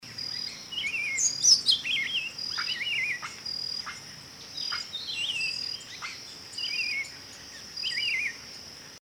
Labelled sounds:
Giant Cowbird (Molothrus oryzivorus)
- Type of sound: flight call
- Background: Saltator maximus (song), Synallaxis albescens (song)
- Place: Magdalena: San Lorenzo ridge, Sierra Nevada de Santa Marta, Colombia
- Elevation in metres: 1200
- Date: 2007-02-25 06:18
- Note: Edge of semi-humid forest. Krabbe (2008) cut 1. Tape reference: B 483